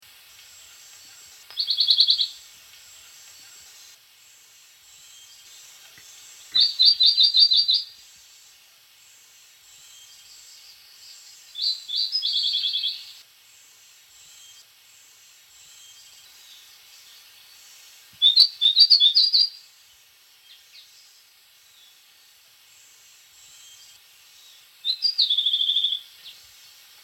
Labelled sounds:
White-spectacled Warbler (Phylloscopus intermedius)
- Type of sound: song
- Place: Mount Lang Bian, Vietnam
- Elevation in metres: 2500